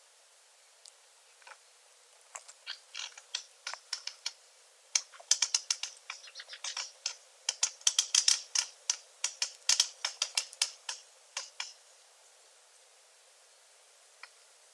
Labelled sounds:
Great Grey Shrike (Lanius excubitor)